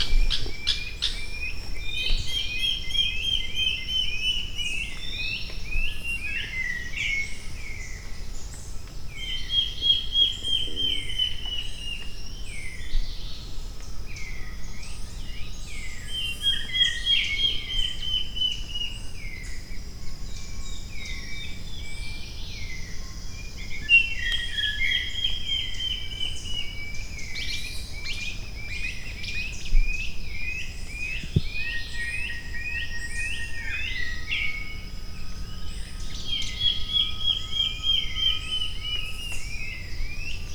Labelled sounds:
Black-faced Antbird (Myrmoborus myotherinus)
- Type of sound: song
- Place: CICRA, PE, Peru
- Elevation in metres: 350
- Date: 2007-09-27 06:09
- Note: track T1344. Habitat: Terra firme. Weather: humid, cloudy/smoky. Perch height: 1m. Distance to observer: 6m. Id-ed by: Sight. Sex of main vocalizer: M. Number vocalizing: 1